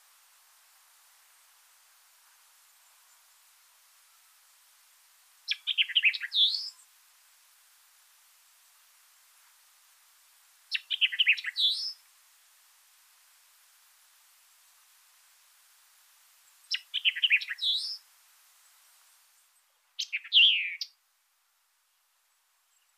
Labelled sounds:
Thick-billed Vireo (Vireo crassirostris)
- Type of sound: song